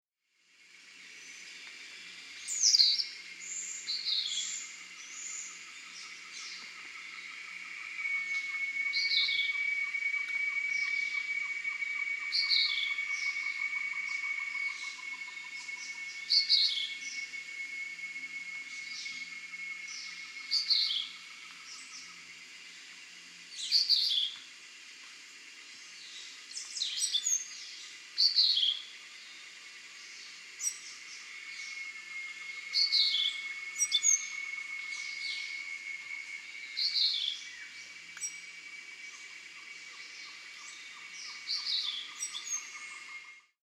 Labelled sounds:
Yellow-throated Euphonia (Euphonia hirundinacea)
- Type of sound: call
- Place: Carara NP area, Puntarenas, Costa Rica
- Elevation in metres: 10
- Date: 2010-03-23 08:20
- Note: (Background: Baird's Trogon)